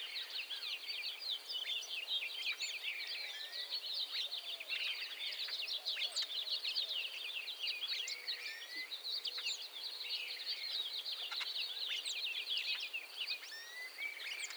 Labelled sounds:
Bullock's Oriole (Icterus bullockii)